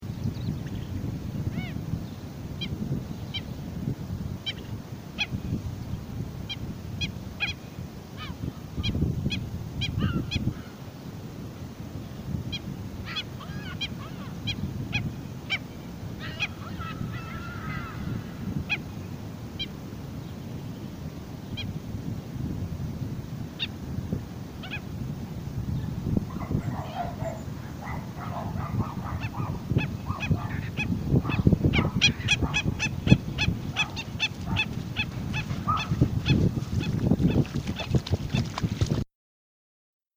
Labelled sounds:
White-backed Stilt (Himantopus melanurus)
- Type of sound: alarm call
- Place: Zapallar, Petorca Province, Valparaíso, Chile
- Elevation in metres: 10
- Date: 2019-08-28 13:29
- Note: Registro realizado en la orilla de la laguna que da a la costa